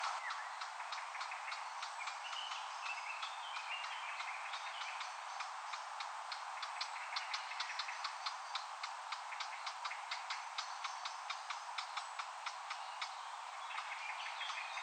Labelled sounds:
Eurasian Blackcap (Sylvia atricapilla)
- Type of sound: alarm call
- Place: Augsburg, Hugenotten Weg -7brusta.nihol, Germany
- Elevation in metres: 500
- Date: 2016-07-06 07:30